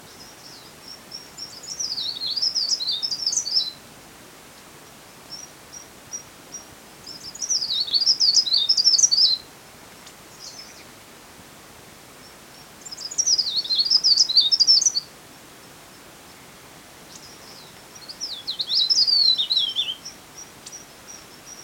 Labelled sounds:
Mountain Leaf Warbler (Phylloscopus trivirgatus)
- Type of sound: song
- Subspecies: kinabaluensis
- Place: Mount Kinabalu Summit Trail, c.2700m, Malaysia
- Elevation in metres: 2700
- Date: 1982-11-18 09:40
- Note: A few birds in gloomy moss forest at Layang-Layang at 2700m